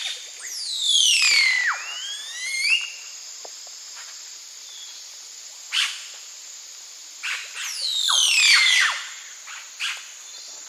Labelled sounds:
Casqued Oropendola (Cacicus oseryi)